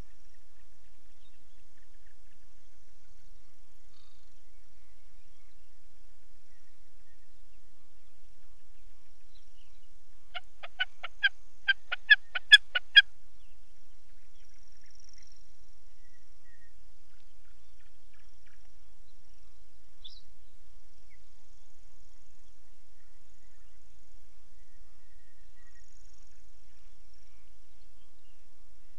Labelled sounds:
Common Snipe (Gallinago gallinago)
- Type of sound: call